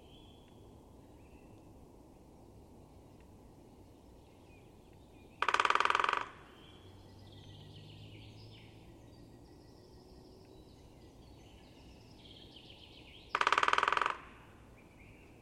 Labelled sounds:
Great Spotted Woodpecker (Dendrocopos major)
- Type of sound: drumming